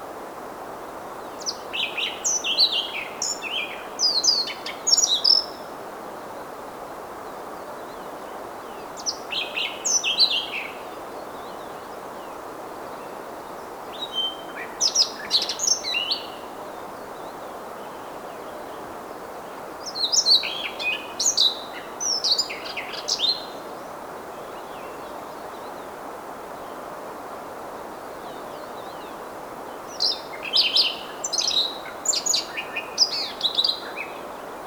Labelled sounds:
Siberian Rubythroat (Calliope calliope)